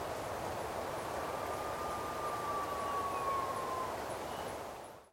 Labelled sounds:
Philippine Megapode (Megapodius cumingii)
- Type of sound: call
- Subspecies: gilbertii
- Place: Cagar Alam Panua, Marisa, Kabupaten Pohuwato, Gorontalo, Indonesia
- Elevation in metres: 10
- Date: 2014-08-18 05:30